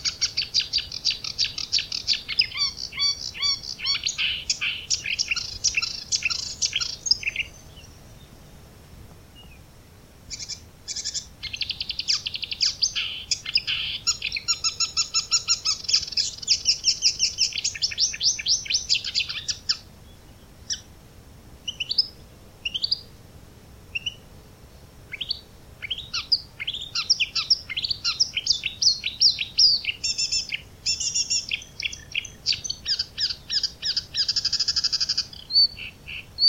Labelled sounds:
Marsh Warbler (Acrocephalus palustris)
- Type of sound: song